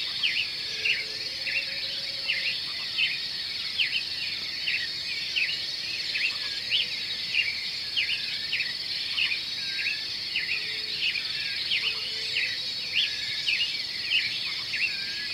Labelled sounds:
Tooth-billed Tanager (Piranga lutea)
- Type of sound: song